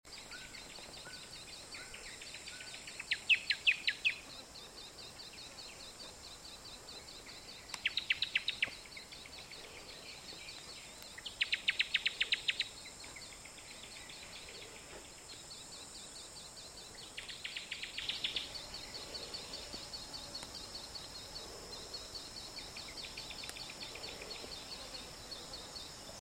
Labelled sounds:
Common Newtonia (Newtonia brunneicauda)
- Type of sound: call
- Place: Parc Mosa, Mangily, Ifaty, Toliara II, Toliara, Madagascar
- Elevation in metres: 20
- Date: 2013-12-14 07:30